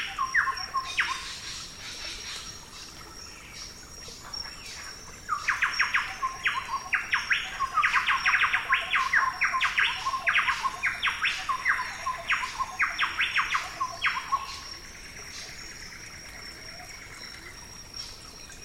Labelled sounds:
Chowchilla (Orthonyx spaldingii)
- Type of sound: song